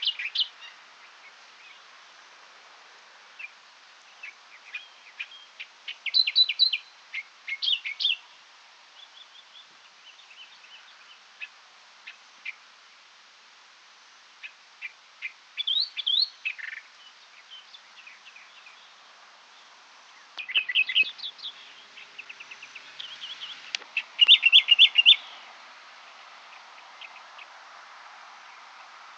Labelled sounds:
Australian Reed Warbler (Acrocephalus australis)
- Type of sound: song